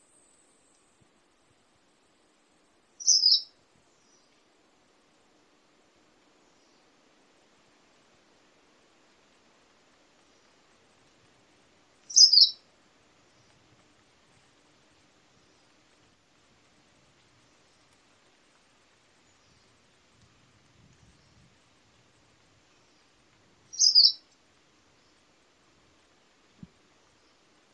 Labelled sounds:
Davison's Leaf Warbler (Phylloscopus intensior)